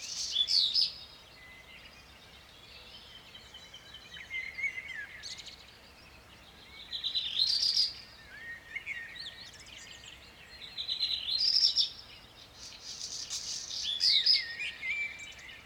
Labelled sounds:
Black Redstart (Phoenicurus ochruros)